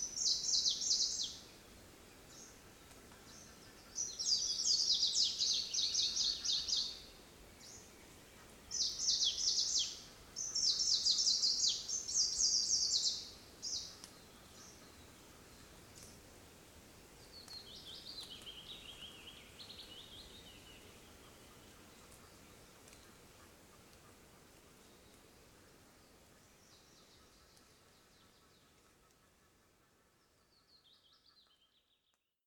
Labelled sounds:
Greenish Warbler (Phylloscopus trochiloides)
- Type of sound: song